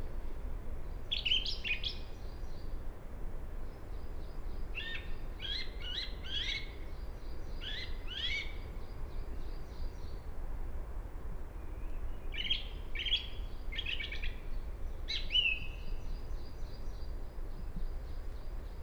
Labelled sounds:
Song Thrush (Turdus philomelos)
- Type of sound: song
- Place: Arrondissement de Bastogne (near Houffalize), Luxembourg, Wallonia, Belgium
- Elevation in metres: 360
- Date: 2023-03-17 12:00